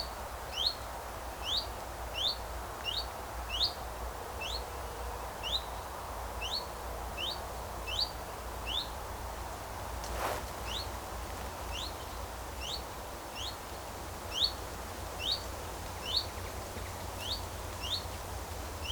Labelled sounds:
Common Chiffchaff (Phylloscopus collybita)
- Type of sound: call